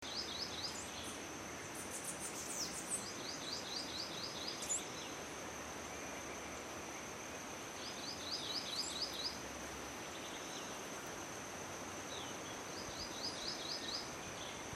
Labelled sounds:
Rufous-crowned Greenlet (Hylophilus poicilotis)
- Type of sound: song
- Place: Urussanga, Santa Catarina, Brazil
- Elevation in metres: 60
- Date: 2011-10-08 17:00